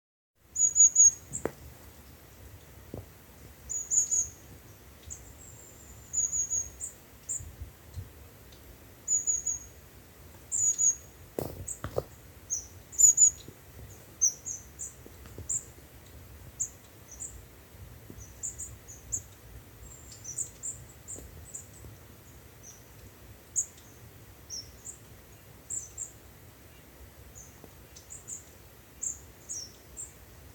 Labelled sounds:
Long-tailed Tit (Aegithalos caudatus)
- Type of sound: call
- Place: Gmina Leszno (near Korfowe), Warsaw West County, Masovian Voivodeship, Poland
- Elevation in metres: 100
- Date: 2023-10-11 11:30